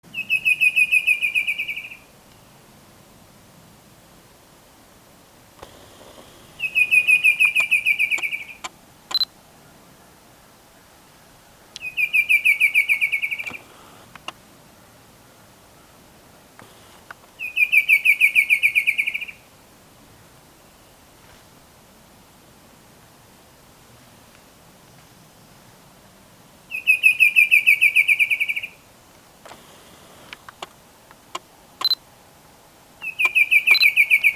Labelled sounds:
Bicolored Antvireo (Dysithamnus occidentalis)
- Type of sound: song
- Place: Mesenia Santa Ines, Andes Antioquia, Colombia
- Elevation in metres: 2600
- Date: 2014-06-27 06:00